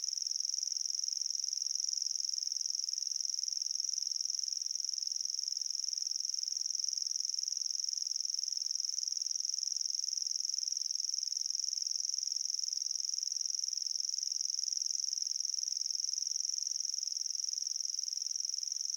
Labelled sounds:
Common Grasshopper Warbler (Locustella naevia)
- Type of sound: song